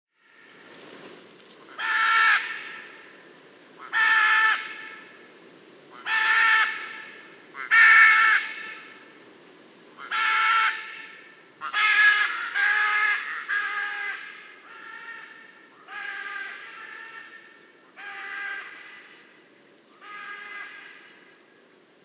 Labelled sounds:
Red-and-green Macaw (Ara chloropterus)